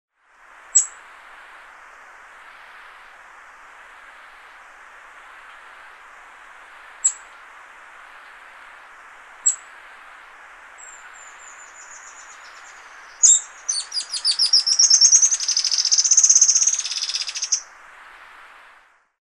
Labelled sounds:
White-browed Spinetail (Hellmayrea gularis)
- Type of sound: call, song
- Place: Páramo del Zumbador, Tachira, Venezuela
- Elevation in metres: 2500
- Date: 1996-12-17 09:00
- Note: ID certainty 100%. (Archiv. tape 48 side A track 44 seq. B)